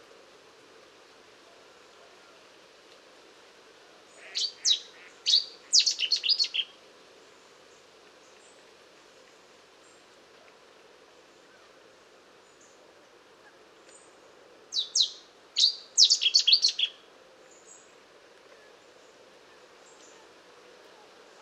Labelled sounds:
Cetti's Warbler (Cettia cetti)
- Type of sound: song